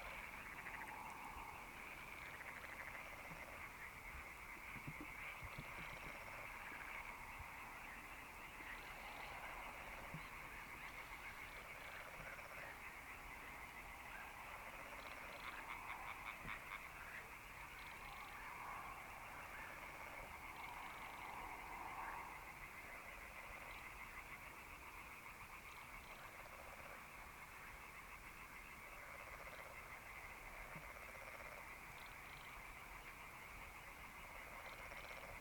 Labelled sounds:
Baillon's Crake (Zapornia pusilla)
- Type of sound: song